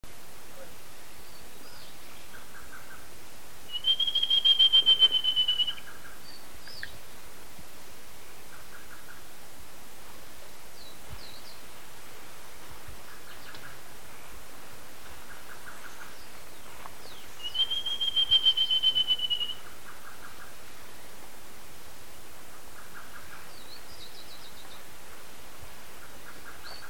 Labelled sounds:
Slaty-crowned Antpitta (Grallaricula nana)
- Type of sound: song
- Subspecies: occidentalis
- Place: Peru Montana Negra: Camp III, s. Cordillera del Condor, Cajamarca, Peru
- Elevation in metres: 2450
- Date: 2003-08-19 7:15